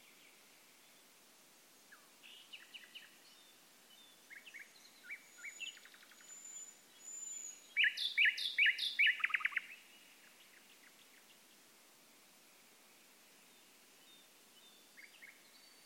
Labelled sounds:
Common Nightingale (Luscinia megarhynchos)
- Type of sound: song